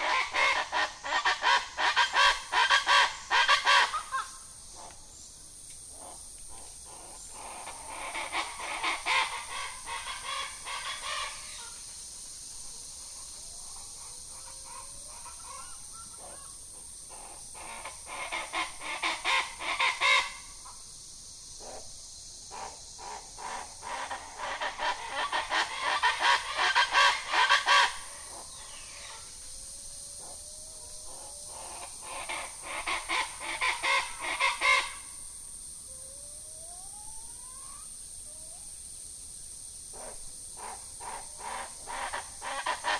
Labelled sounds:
Chestnut-winged Chachalaca (Ortalis garrula)